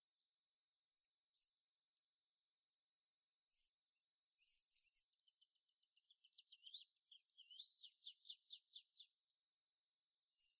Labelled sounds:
Cedar Waxwing (Bombycilla cedrorum)
- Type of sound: call
- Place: Balcones District Park, Austin, Travis, Texas, United States
- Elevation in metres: 220
- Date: 2013-02-16 09:50
- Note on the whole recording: Large flock (250+) moving between two groups of trees to either side of me. High pass filter used to eliminate significant background noise. Ten cuts from a single 5 minute recording